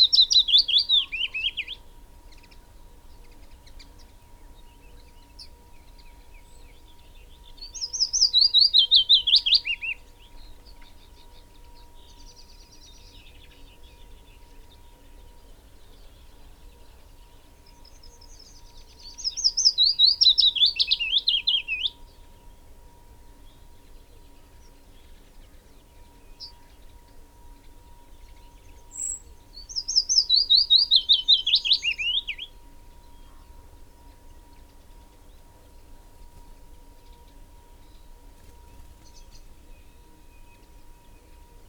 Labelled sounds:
Willow Warbler (Phylloscopus trochilus)
- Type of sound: song